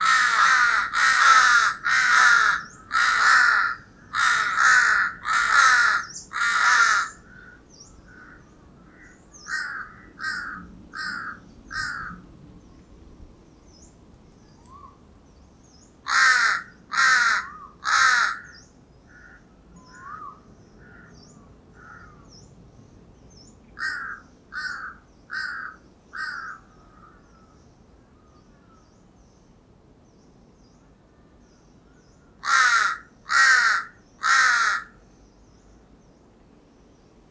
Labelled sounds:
Large-billed Crow (Corvus macrorhynchos)
- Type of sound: call
- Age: adult
- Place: Yan Nawa (near Bangkok), Sathon, Krung Thep Maha Nakhon, Thailand
- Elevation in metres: 0
- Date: 2023-11-15 12:13